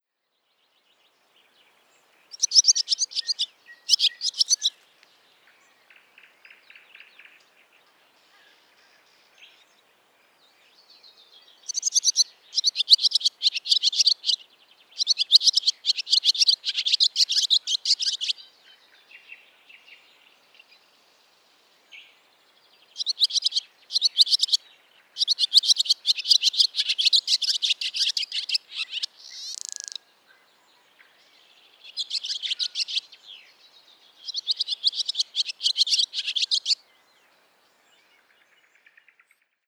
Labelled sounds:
Barn Swallow (Hirundo rustica)
- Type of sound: song
- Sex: male
- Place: Palupõhja, Puhja Parish, Tartu maakond, Estonia
- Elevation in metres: 40
- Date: 2021-05-29 06:30